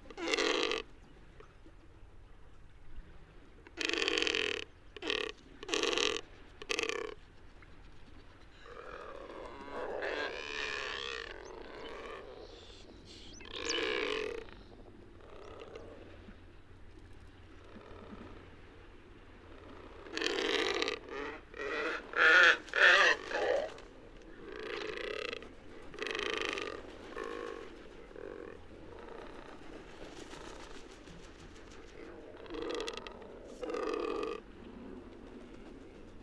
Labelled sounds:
Rock Shag (Leucocarbo magellanicus)
- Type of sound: call